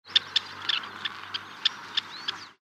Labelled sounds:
Red-necked Phalarope (Phalaropus lobatus)
- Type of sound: call
- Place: Road Nome to Safety Sound, Nome, Alaska, United States
- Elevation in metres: 10
- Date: 2016-05-30 15:00